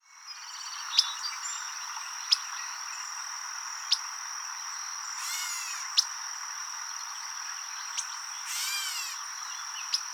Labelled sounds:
Willow Flycatcher (Empidonax traillii)
- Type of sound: call
- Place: Exton Park, Chester, Pennsylvania, United States
- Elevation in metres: 100
- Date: 2013-07-13 08:00
- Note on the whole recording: Two Willow Flycatchers calling from about 8 feet up in willows adjacent to a small lake